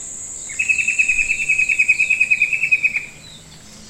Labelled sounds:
Lewin's Honeyeater (Meliphaga lewinii)
- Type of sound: song
- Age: adult
- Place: Yungaburra, Tablelands Regional, Queensland, Australia
- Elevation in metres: 700
- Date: 2020-02-28 18:00
- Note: No modification. Alongside Petterson Creek